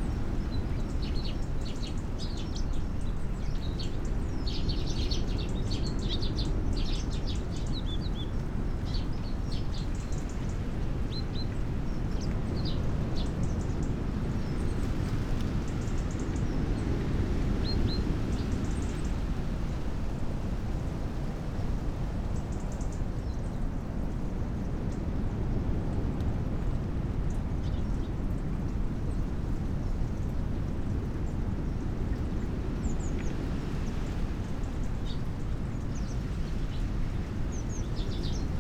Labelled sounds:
Eurasian Tree Sparrow (Passer montanus)